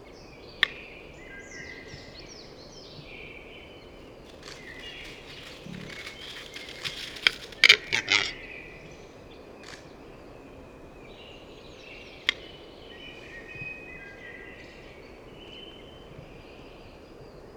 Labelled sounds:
Western Capercaillie (Tetrao urogallus)
- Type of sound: song